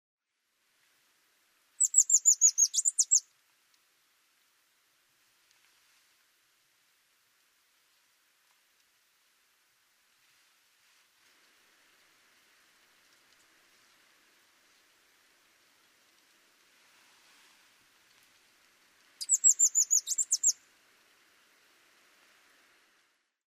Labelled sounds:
Tyrian Metaltail (Metallura tyrianthina)